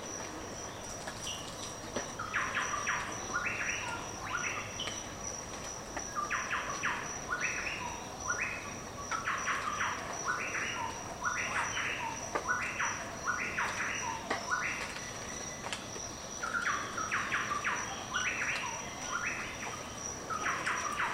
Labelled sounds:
Chowchilla (Orthonyx spaldingii)
- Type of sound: call